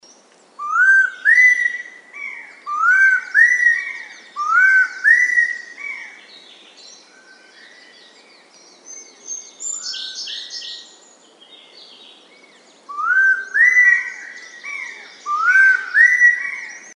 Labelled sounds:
Spotted Laughingthrush (Ianthocincla ocellata)
- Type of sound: song
- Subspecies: artemisiae
- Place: Wu Yi-Peng, Sichuan, China
- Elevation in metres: 2550
- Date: 2006-04-25 07:00